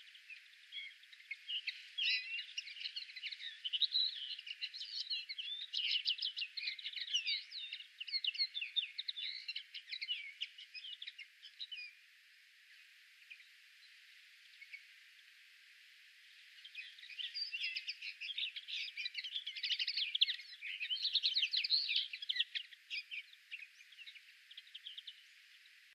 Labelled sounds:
European Greenfinch (Chloris chloris)
- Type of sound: song